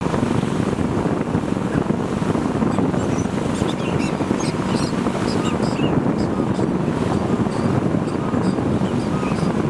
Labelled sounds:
Galapagos Shearwater (Puffinus subalaris)
- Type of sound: call
- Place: Pacific Ocean offshore from Darién, Panama
- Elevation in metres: -120
- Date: 2017-06-10 11:30
- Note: In this recording the first call between 0:01 and 0:02 is a bird approaching a copulating pair. The remaining calls are mostly a mix of the male from the copulating pair and the approaching bird. The copulating pair were on the deck of a sportfishing boat. The audio was extracted from a video